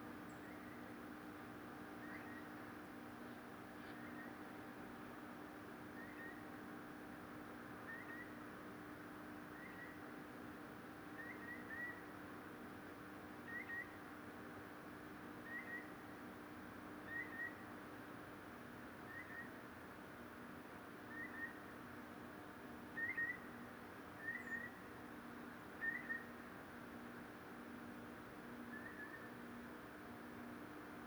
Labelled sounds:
Eurasian Curlew (Numenius arquata)
- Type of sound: nocturnal flight call